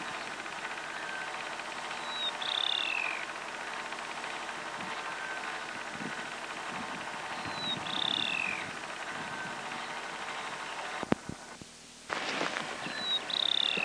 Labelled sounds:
African Rock Pipit (Anthus crenatus)
- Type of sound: song